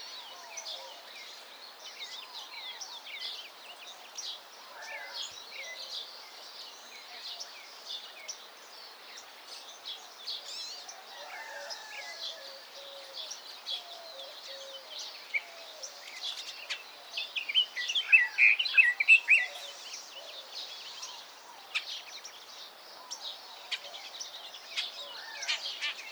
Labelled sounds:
Scott's Oriole (Icterus parisorum)
- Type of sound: song